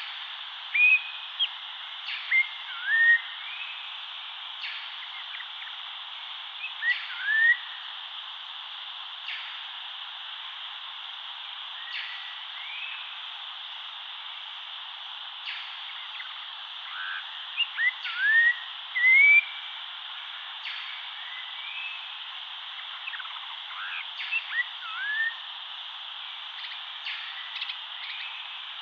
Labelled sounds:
Tanzanian Illadopsis (Illadopsis distans)